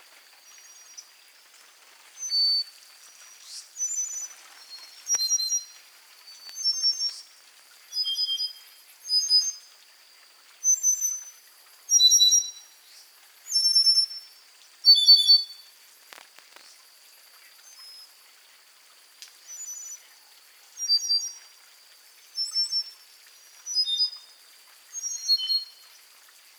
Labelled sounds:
Andean Solitaire (Myadestes ralloides)
- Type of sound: song